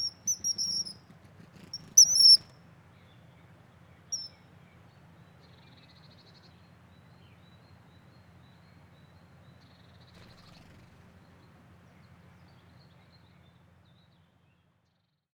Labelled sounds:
Common Kingfisher (Alcedo atthis)
- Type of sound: call